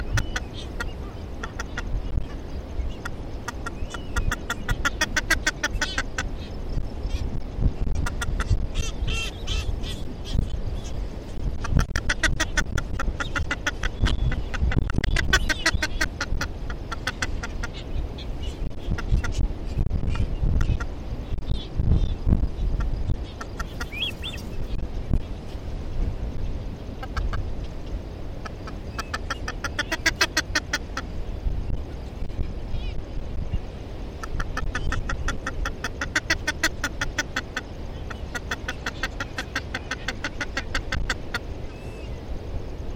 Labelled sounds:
Masked Booby (Sula dactylatra)
- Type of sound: begging call, call
- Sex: female, male
- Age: juvenile
- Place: Tromelin Island, France
- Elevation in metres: 10
- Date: 2013-04-24 10:00
- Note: Calls of adults with persistent begging calls of a juvenile